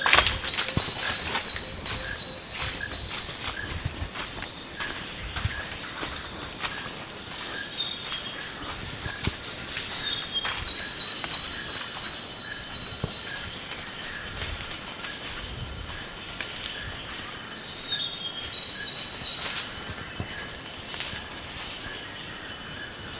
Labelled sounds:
West African Batis (Batis occulta)
- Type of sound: call
- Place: Djomo, Bayanga, Sangha-Mbare, Central African Republic
- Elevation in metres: 380
- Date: 2021-01-30 09:30